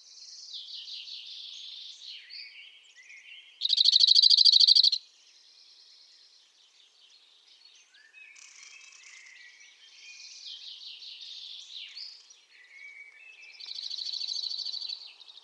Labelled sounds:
Cirl Bunting (Emberiza cirlus)
- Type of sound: song